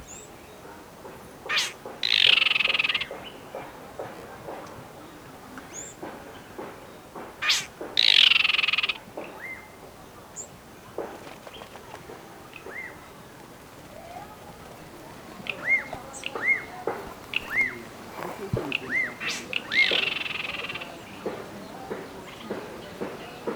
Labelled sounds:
Black-backed Puffback (Dryoscopus cubla)
- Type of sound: call, song
- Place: Acacia Camp, Ololaimutiek Village, Kenya
- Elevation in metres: 1900
- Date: 2023-06-09 15:00